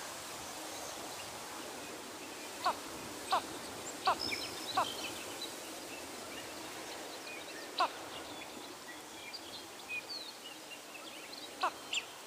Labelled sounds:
Blue-winged Teal (Spatula discors)